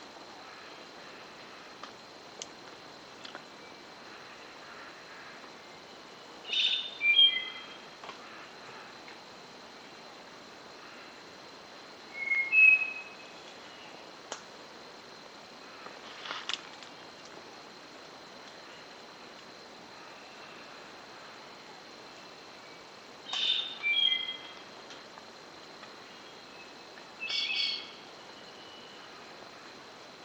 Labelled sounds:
Speckled Nightingale-Thrush (Catharus maculatus)
- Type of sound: song